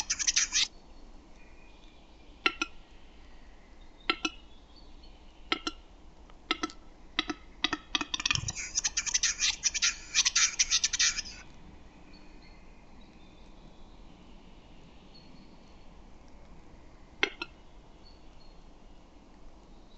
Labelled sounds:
Western Capercaillie (Tetrao urogallus)